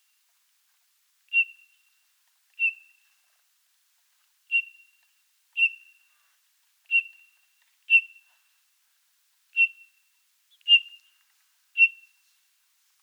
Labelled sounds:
Townsend's Solitaire (Myadestes townsendi)
- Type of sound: call